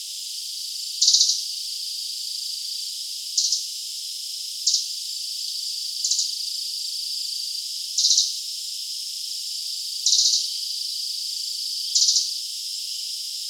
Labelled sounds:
Sapphire Flycatcher (Ficedula sapphira)
- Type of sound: call
- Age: adult
- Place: Above Khellong, India
- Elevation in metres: 900
- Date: 2024-02-21 09:00